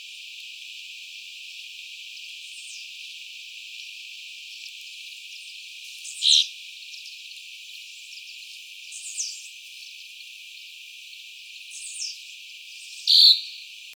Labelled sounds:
Mottle-backed Elaenia (Elaenia gigas)
- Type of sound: song?